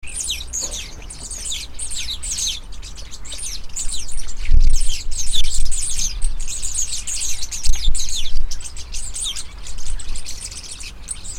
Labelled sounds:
Rosy Starling (Pastor roseus)
- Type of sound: song
- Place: Salalah, Dhofar Governorate, Oman
- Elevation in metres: 10
- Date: 2019-02-17 16:30